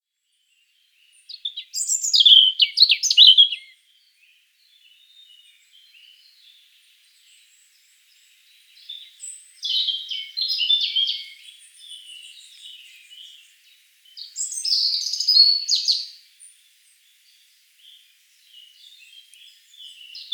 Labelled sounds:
European Robin (Erithacus rubecula)
- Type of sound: song
- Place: Wippenbach, Ortenberg, Hessen, Germany
- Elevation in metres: 170
- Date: 2011-05-23
- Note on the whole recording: at the rim of a mixed dedicuous forest